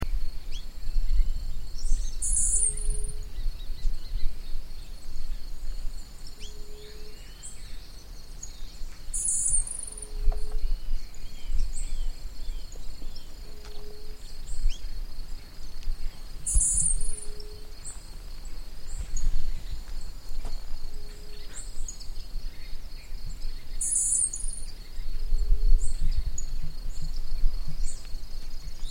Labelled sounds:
Uniform Finch (Haplospiza unicolor)
- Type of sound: song
- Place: Braço Paula Ramos, between Luiz Alves and Massaranduba, Santa Catarina, Brazil
- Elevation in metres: 300
- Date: 2008-08-05